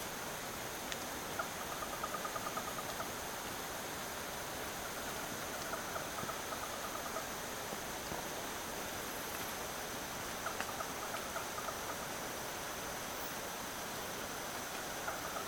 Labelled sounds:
Flores Scops Owl (Otus alfredi)
- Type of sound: call